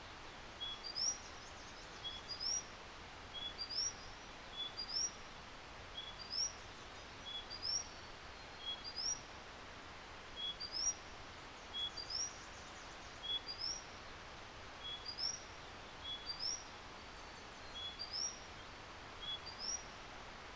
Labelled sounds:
Large-billed Leaf Warbler (Phylloscopus magnirostris)
- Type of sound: call